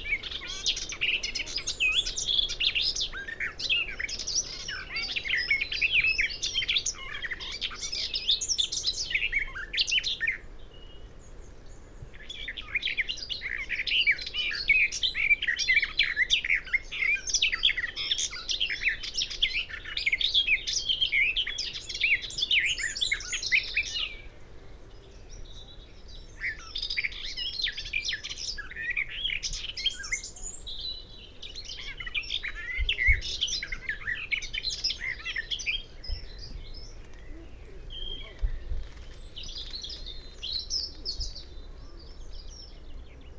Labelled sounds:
Garden Warbler (Sylvia borin)
- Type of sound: song